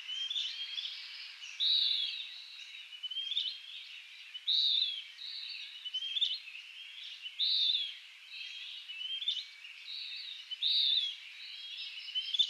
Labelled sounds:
Western Wood Pewee (Contopus sordidulus)
- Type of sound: dawn song